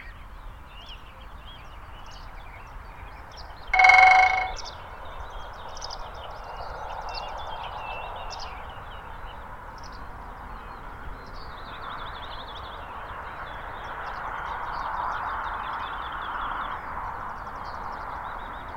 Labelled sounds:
Great Spotted Woodpecker (Dendrocopos major)
- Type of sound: drumming